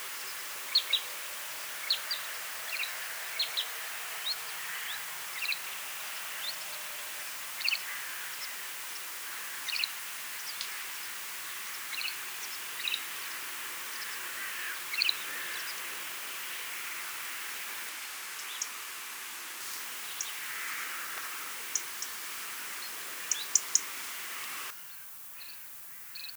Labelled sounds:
Great Grey Shrike (Lanius excubitor)